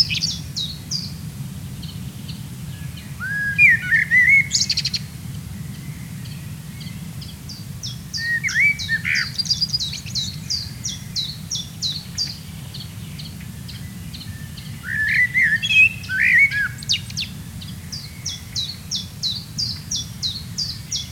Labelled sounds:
Common Blackbird (Turdus merula)
- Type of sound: song